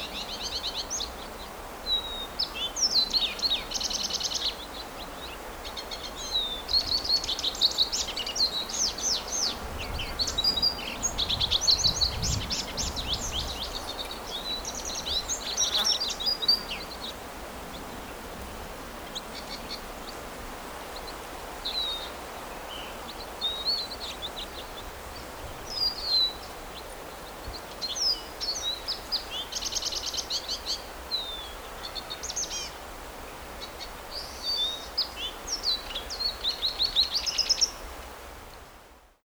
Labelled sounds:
Lesser Goldfinch (Spinus psaltria)
- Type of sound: song